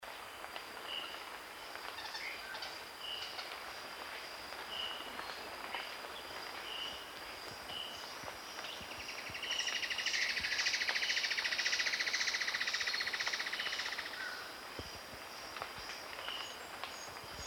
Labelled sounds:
Alagoas Foliage-gleaner (Philydor novaesi)
- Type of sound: call, song
- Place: Serra do Quengo, Usina Frei Caneca, Jaqueira, Pernambuco, Brazil
- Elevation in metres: 750
- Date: 2003-10-03 07:00
- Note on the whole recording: DCB 458-7 cut 2